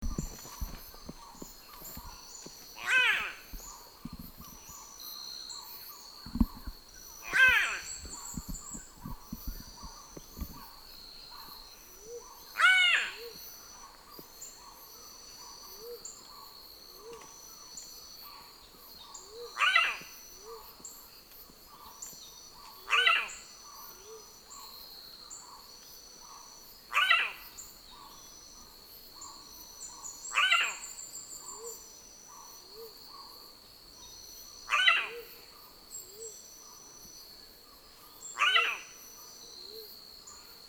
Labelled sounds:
Flores Crow (Corvus florensis)
- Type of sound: call
- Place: Mt. Pacandeki, Flores, Indonesia
- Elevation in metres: 550
- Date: 2011-12-07 6:20